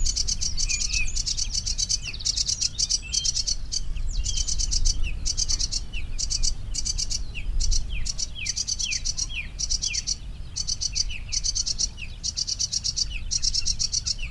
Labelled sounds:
Sedge Warbler (Acrocephalus schoenobaenus)
- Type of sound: song